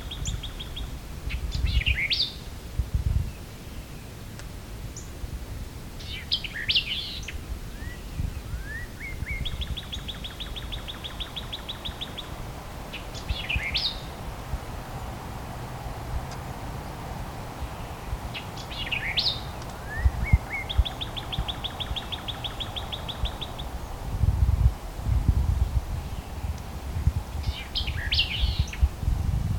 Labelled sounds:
White-eyed Vireo (Vireo griseus)
- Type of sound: song